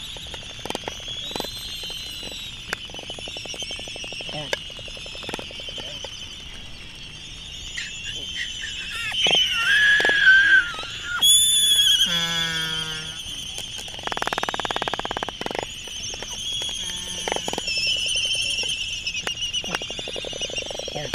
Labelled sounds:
Laysan Albatross (Phoebastria immutabilis)